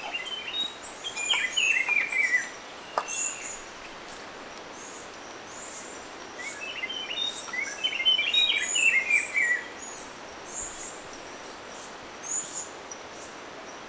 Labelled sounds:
Black-billed Peppershrike (Cyclarhis nigrirostris)
- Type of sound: song